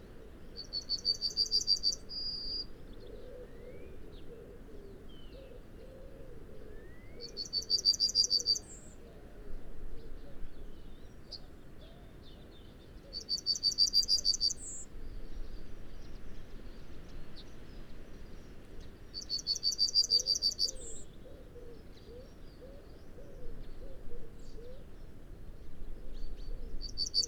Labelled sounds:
Yellowhammer (Emberiza citrinella)
- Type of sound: song